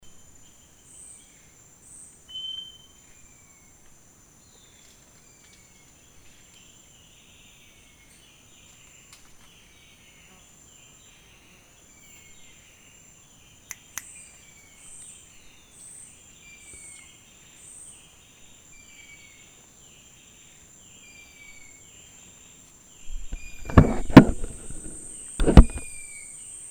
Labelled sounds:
Rufous-crowned Antpitta (Pittasoma rufopileatum)
- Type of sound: song
- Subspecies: rosenbergi
- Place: Carepa, Antioquia-Finca la Alborada, Colombia
- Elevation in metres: 850
- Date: 2018-02-06 15:30